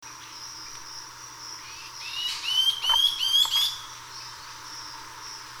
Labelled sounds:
Olivaceous Flatbill (Rhynchocyclus olivaceus)
- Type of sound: song
- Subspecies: aequinoctialis
- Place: Rio Branco, Parque Zoobotânico da Universidade Federal do Acre, Brazil
- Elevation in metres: 160
- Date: 2017-06-29 07:00
- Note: FCF02189 - Fonoteca Casa da Floresta